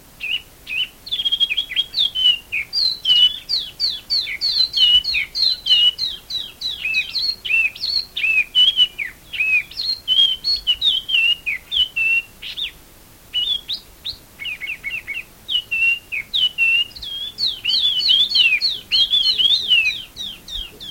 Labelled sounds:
Spot-throated Babbler (Pellorneum albiventre)
- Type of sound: song